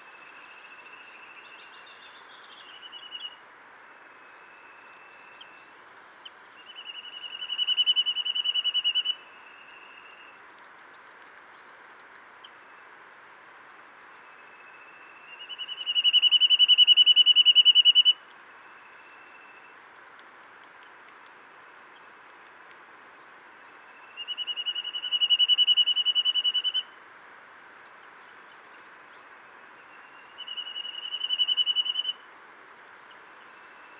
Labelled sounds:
Corsican Nuthatch (Sitta whiteheadi)